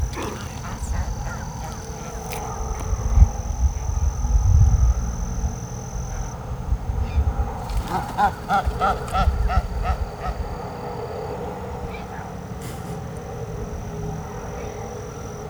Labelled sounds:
American White Ibis (Eudocimus albus)
- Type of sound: alarm call, call, flight call
- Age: juvenile
- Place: Shark Valley, Everglades National Park, Miami-Dade County, Florida, United States
- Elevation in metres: 0
- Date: 2022-01-17 17:40
- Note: Immature with brown plumage called as it flew off